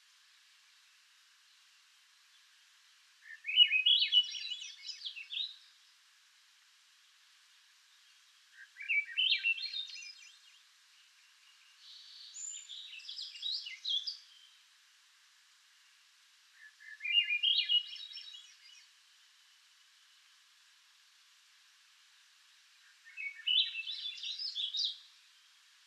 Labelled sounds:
Swainson's Thrush (Catharus ustulatus)